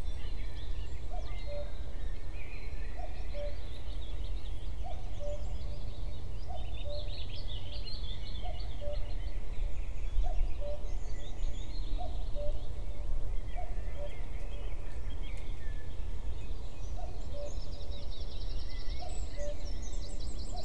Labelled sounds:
Common Cuckoo (Cuculus canorus)